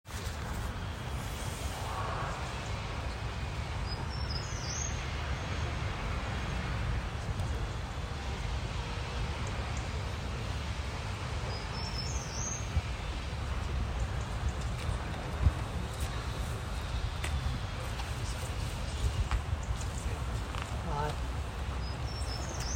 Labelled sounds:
Short-toed Treecreeper (Certhia brachydactyla)
- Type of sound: song
- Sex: male
- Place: Malmö, Malmö Municipality, Skåne län, Sweden
- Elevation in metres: 10
- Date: 2022-10-19 11:30